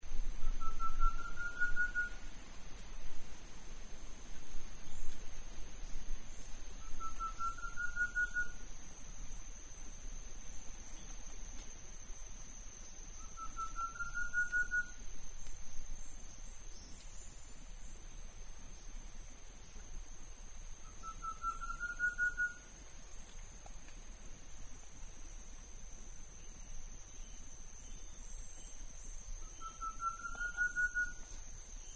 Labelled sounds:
Thicket Antpitta (Hylopezus dives)
- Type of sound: song
- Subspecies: barbacoae
- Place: Bahia Solano to El Valle Road, Bahia Solano, Choco, Colombia
- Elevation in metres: 80
- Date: 2011-05-16 16:00